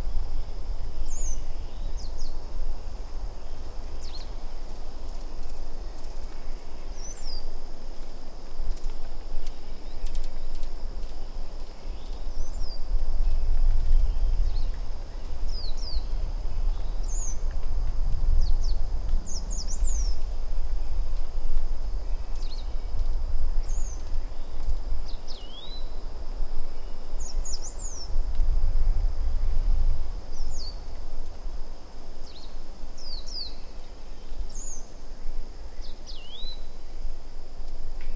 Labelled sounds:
White-naped Brushfinch (Atlapetes albinucha)
- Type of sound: song